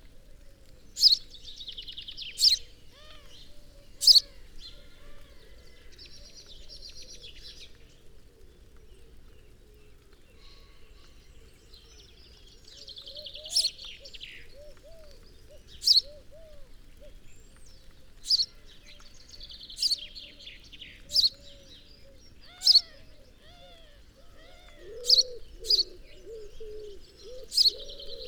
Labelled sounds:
Eurasian Tree Sparrow (Passer montanus)
- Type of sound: call